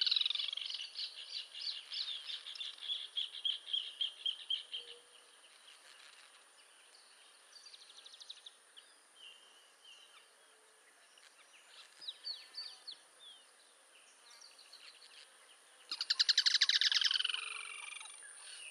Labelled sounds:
Yellow-chinned Spinetail (Certhiaxis cinnamomeus)